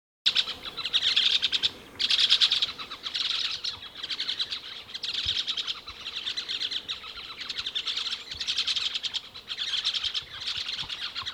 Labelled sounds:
Andean Parakeet (Bolborhynchus orbygnesius)
- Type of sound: call
- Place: Bosque Cachil, Peru
- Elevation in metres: 2500
- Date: 2010-07-17 09:30
- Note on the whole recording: natural vocalizations. perched calls